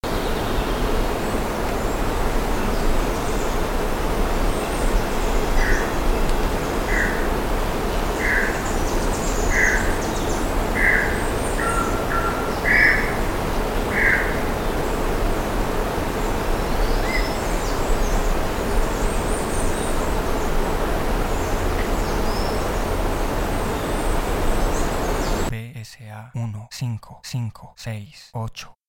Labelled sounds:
Tawny-breasted Tinamou (Nothocercus julius)
- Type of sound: call, song
- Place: PNN Chingaza, San Fransisco, La Calera, Cundinamarca, Colombia
- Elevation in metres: 2970
- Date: 2003-11-19